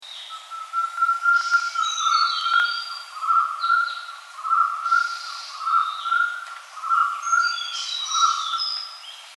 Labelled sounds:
Green-legged Partridge (Tropicoperdix chloropus)
- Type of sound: song
- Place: Cat Tien National Park, Cochinchina, Vietnam